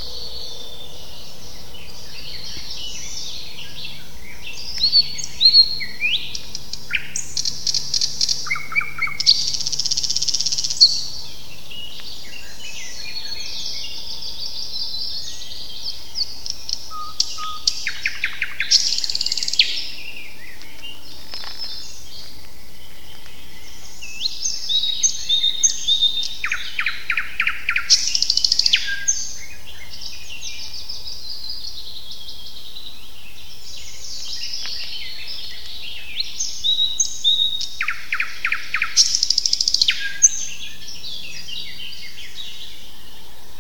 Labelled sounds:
Thrush Nightingale (Luscinia luscinia)
- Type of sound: song